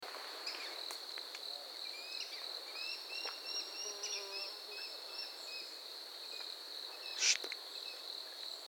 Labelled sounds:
Pied Falconet (Microhierax melanoleucos)
- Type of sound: call
- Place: Cuc Phuong NP, Vietnam
- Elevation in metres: 500
- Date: 2011-02-21 16:54
- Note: Great, but alas best I have! Two birds together, guess a pair so perhaps part of display?